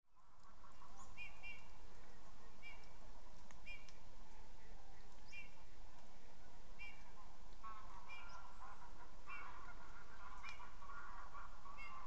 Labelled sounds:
Eurasian Bullfinch (Pyrrhula pyrrhula)
- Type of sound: call, flight call
- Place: Akcja Siemianowka Bird Ringing Station (near Siemianowka), Podlaskie Voivodeship, Poland
- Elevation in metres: 150
- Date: 2020-10-25 06:00